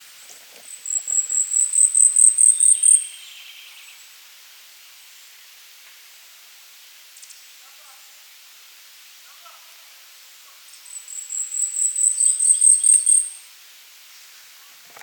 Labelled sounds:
Asian Stubtail (Urosphena squameiceps)
- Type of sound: song
- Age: adult
- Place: 西灵山(West Lingshan), Hebei, China
- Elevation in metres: 1500
- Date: 2023-07-01 06:51
- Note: one of the few of its kind heard in the valley